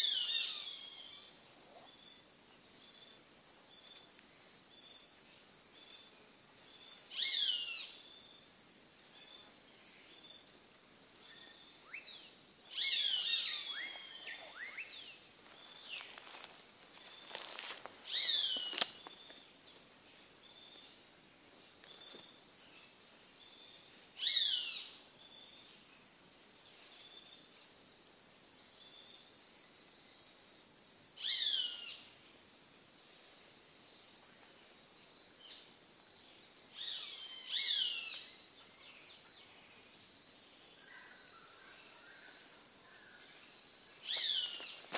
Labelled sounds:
Roadside Hawk (Rupornis magnirostris)
- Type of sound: call